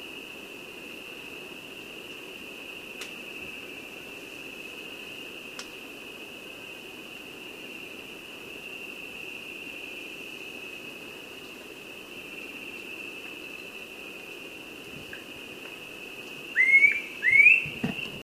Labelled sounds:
Santa Marta Antpitta (Grallaria bangsi)
- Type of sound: song